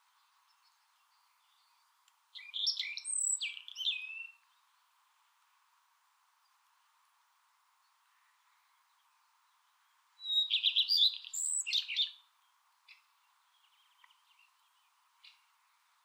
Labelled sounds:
Common Redstart (Phoenicurus phoenicurus)
- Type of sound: song
- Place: Oder-Spree (near Spreenhagen), Brandenburg, Germany
- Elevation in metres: 40
- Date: 2022-04-24 07:16